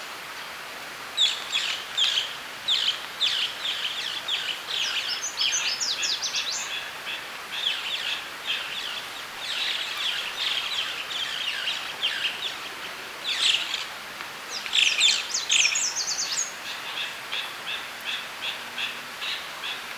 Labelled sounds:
Boat-billed Flycatcher (Megarynchus pitangua)
- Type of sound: song